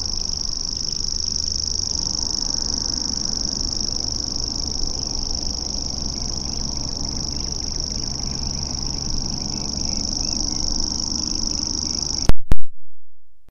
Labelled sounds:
Common Grasshopper Warbler (Locustella naevia)
- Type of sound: song